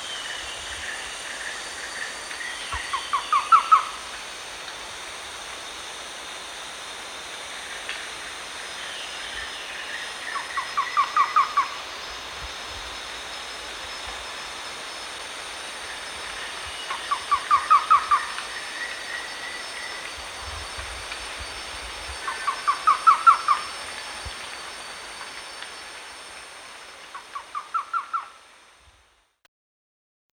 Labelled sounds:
Orange-breasted Trogon (Harpactes oreskios)